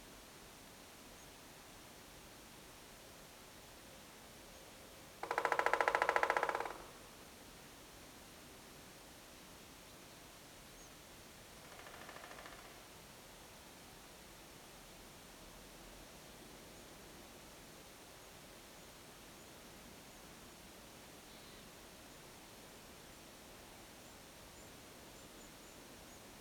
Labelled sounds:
Eurasian Three-toed Woodpecker (Picoides tridactylus)
- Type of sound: drumming